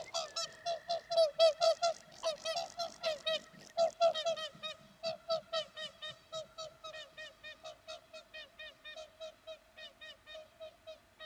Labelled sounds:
Whooper Swan (Cygnus cygnus)
- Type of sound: flight call